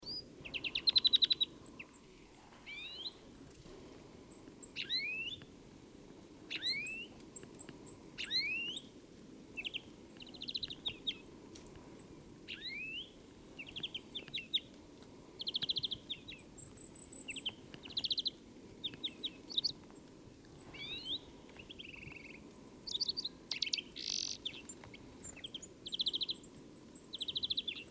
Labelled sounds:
European Greenfinch (Chloris chloris)
- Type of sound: song
- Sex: male
- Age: adult
- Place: Stange, Hedmark, Norway
- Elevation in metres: 150
- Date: 2022-02-15 13:47
- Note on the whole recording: Greenfinch imitations from the Willow tit at 1:59 -2:01 and 2:27-2:29